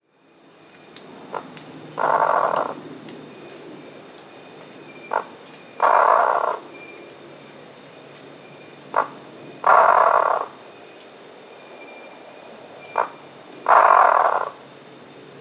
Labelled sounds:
Palawan Scops Owl (Otus fuliginosus)
- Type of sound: song
- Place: KM24 Puerto Princesa - Napsan Road, Palawan, MIMAROPA, Philippines
- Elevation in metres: 110
- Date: 2024-03-18 19:45